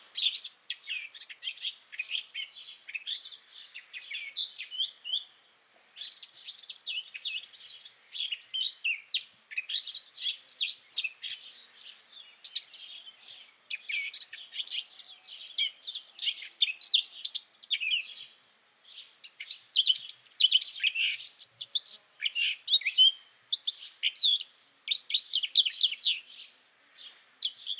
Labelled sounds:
Eurasian Blackcap (Sylvia atricapilla)
- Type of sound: song, subsong
- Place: Mussy-la-Fosse, Côte-d'Or, Bourgogne-Franche-Comté, France
- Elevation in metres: 260
- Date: 2021-03-30 08:46